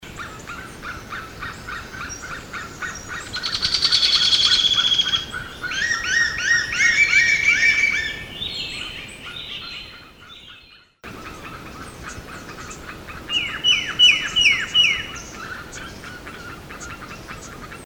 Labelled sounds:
Northern Mountain Cacique (Cacicus leucoramphus)
- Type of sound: song
- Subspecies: leucoramphus
- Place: Napo: pass of Cord. de los Guacamayos, Ecuador
- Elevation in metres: 2300
- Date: 1991-09-04 07:31